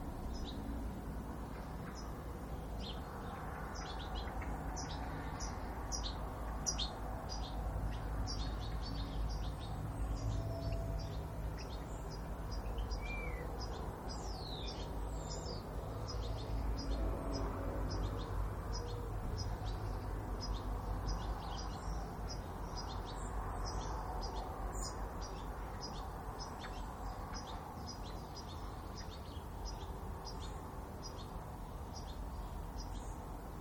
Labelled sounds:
European Goldfinch (Carduelis carduelis)
- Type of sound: call, song
- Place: Region Hannover (near Uetze), Niedersachsen, Germany
- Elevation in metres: 60
- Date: 2021-09-15 07:35
- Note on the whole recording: Tascam DR-05X –DayMiG recording - not modified. Birds eating seeds of Sunflowers